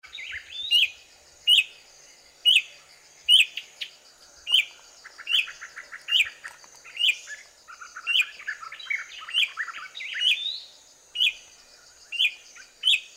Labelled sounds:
Red-tailed Greenbul (Criniger calurus)
- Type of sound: call
- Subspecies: calurus
- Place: Lake Barombi Mbo, Cameroon
- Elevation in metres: 700
- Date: 2012-03-28
- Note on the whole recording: calling from thick vegetation at the edge of the lake after playback of XC99623